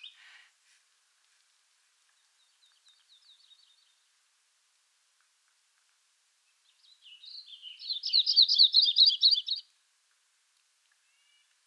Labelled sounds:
Audubon's Warbler (Setophaga auduboni)
- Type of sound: song